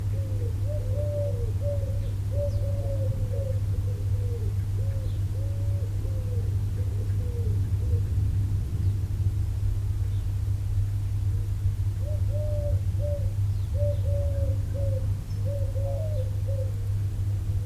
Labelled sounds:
Eurasian Collared Dove (Streptopelia decaocto)
- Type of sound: call
- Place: Roosendaal, Roosendaal, Noord-Brabant, Netherlands
- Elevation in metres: 10
- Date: 2020-08-16 08:18